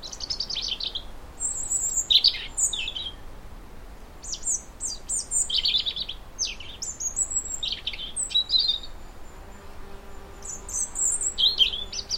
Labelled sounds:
European Robin (Erithacus rubecula)